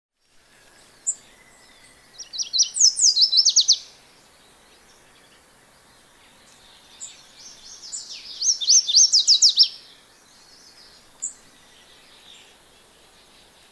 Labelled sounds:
American Yellow Warbler (Setophaga aestiva)
- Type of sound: flight call, song
- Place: Bird and Butterfly Garden, Tijuana River Valley Regional Park, San Diego Co, California, United States
- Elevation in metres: 10
- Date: 2019-07-09 08:19
- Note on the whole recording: one bird is making flight calls and another is singing